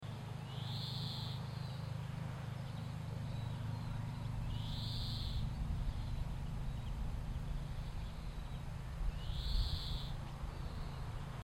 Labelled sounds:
European Greenfinch (Chloris chloris)
- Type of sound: call
- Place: Lower Shotover, Queenstown Lakes District, Otago, New Zealand
- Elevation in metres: 360
- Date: 2014-10-02 16:00
- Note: A bird perching in a tree in a garden. Introduced species